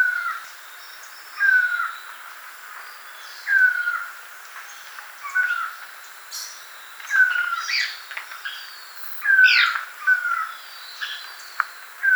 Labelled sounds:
Black-crowned Antshrike (Thamnophilus atrinucha)
- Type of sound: call